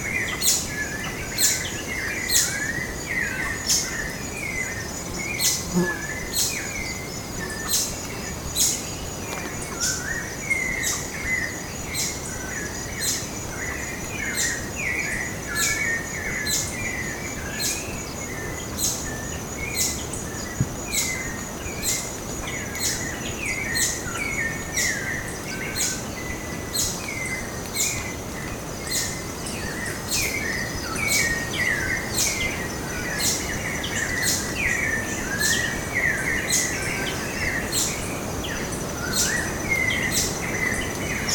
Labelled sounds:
Buff-browed Foliage-gleaner (Syndactyla rufosuperciliata)
- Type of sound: call